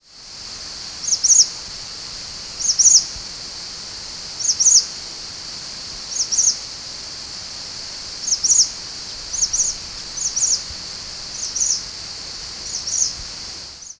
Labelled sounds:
Grey-chinned Minivet (Pericrocotus solaris)
- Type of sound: call
- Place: Doi Inthanon National Park, Km 34.5 Trail, Thailand
- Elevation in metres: 1600
- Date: 1991-03-21
- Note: Filtered out some noise <4 kHz